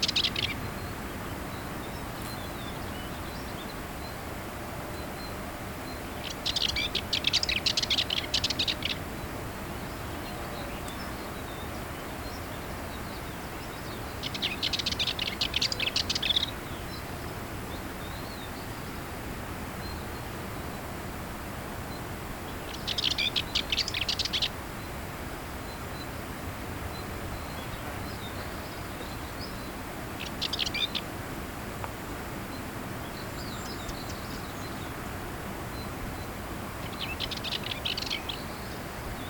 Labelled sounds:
Cyprus Warbler (Curruca melanothorax)
- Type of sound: song